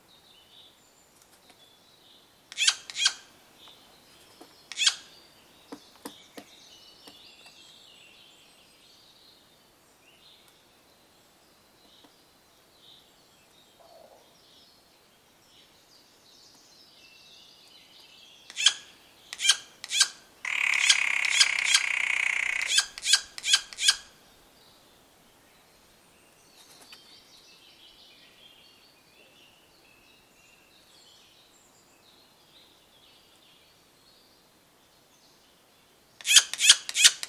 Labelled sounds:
Spotted Nutcracker (Nucifraga caryocatactes)
- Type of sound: call